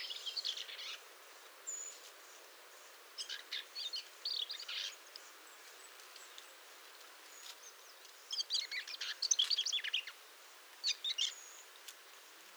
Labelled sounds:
House Wren (Troglodytes aedon)